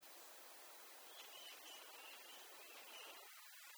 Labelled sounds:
Piping Crow (Corvus typicus)
- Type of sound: call
- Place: Bantimurung - Bulusaraung National Park, Maros, South Sulawesi, Indonesia
- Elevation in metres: 240
- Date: 2014-09-29 08:36
- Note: Piping Crow was seen in the vicinity of the call, but not actually seen calling